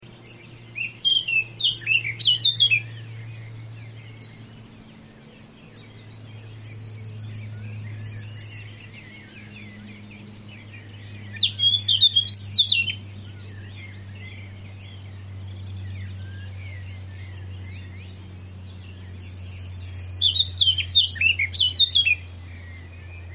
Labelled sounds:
Eurasian Blackcap (Sylvia atricapilla)
- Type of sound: song
- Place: Havelange, Belgium
- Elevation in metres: 260
- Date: 2012-06-20 20:00